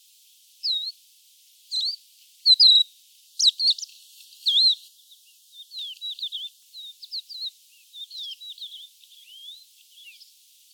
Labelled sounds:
Crested Lark (Galerida cristata)
- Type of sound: alarm call, flight call, two birds chasing each other
- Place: Marais de Remoules (Camargue), Arles, Bouches-du-Rhone, France
- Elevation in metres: 0
- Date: 2017-02-26 08:00